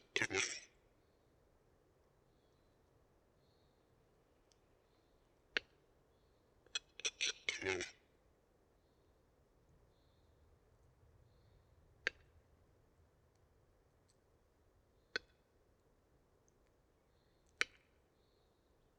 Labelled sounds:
Western Capercaillie (Tetrao urogallus)
- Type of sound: song